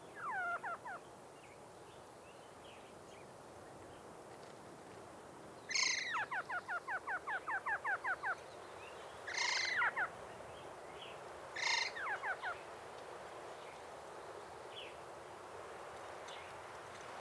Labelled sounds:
Mountain Quail (Oreortyx pictus)
- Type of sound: call